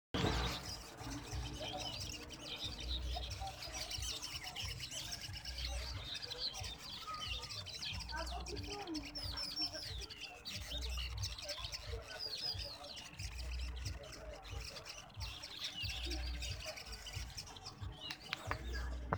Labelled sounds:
Village Weaver (Ploceus cucullatus)
- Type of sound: song, display song
- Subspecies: nigriceps
- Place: kwakilusu, oloitoktok, Kenya
- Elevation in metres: 1400
- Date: 2019-01-02 18:17